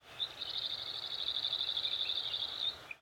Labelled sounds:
Broad-billed Sandpiper (Calidris falcinellus)
- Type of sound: song
- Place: Väster-Stormyran, Lycksele, Västerbottens, Sweden
- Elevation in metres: 460
- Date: 2020-05-26 06:00